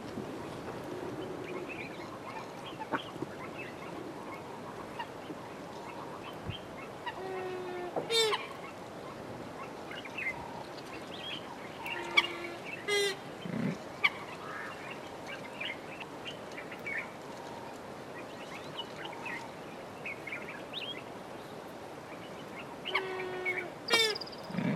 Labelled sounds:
African Swamphen (Porphyrio madagascariensis)
- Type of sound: call